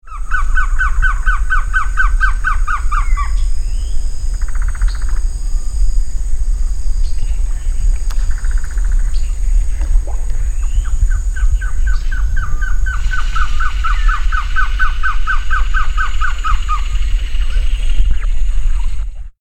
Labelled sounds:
Blue-crowned Trogon (Trogon curucui)
- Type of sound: song
- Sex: male
- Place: Rio Claro region, Poconé, Mato Grosso, Brazil
- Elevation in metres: 120
- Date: 2009-05-12 09:00
- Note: male perched near the river